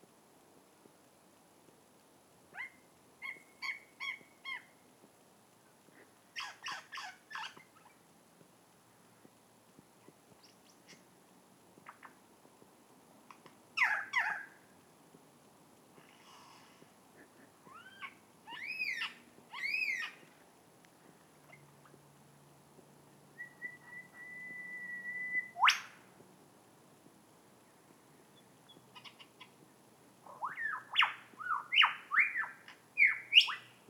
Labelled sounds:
Superb Lyrebird (Menura novaehollandiae)
- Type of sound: song